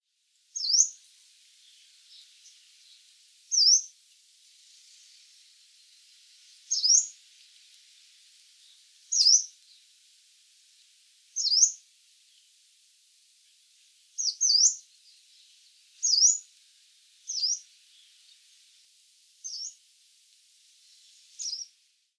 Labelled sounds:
Yellow-browed Warbler (Phylloscopus inornatus)
- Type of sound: call
- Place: polder de Robbenjager, Texel, Noord-Holland, Netherlands
- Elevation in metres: 0
- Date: 2014-10-02 10:00